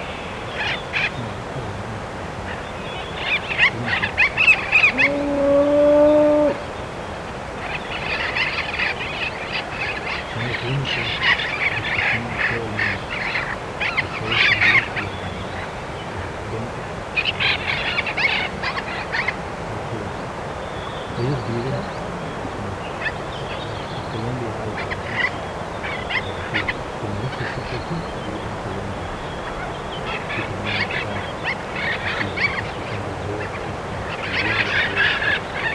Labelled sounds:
Yellow-eared Parrot (Ognorhynchus icterotis)